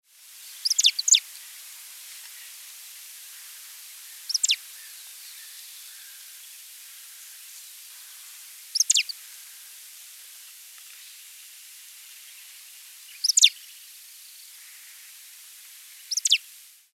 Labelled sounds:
Patagonian Yellow Finch (Sicalis lebruni)
- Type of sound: song
- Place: Laguna Verde, Magallanes, XII Region, Chile
- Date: 2005-11-15